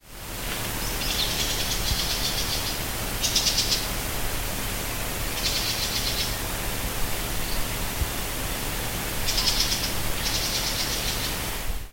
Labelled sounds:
Grey-cheeked Tit-Babbler (Mixornis flavicollis)
- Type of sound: call
- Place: Baluran National Park, Java, Indonesia
- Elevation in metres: 3
- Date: 2009-08-09 08:00